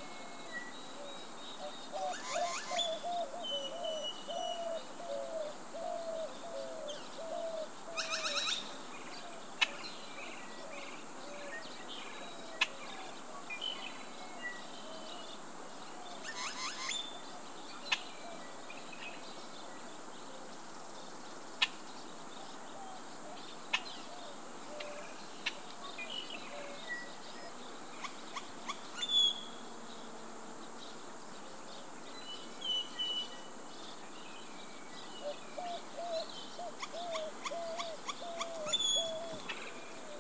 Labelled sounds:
Great-tailed Grackle (Quiscalus mexicanus)